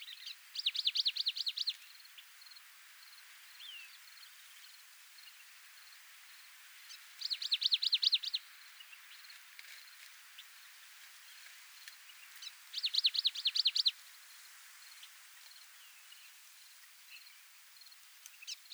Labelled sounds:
Canyon Towhee (Melozone fusca)
- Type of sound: song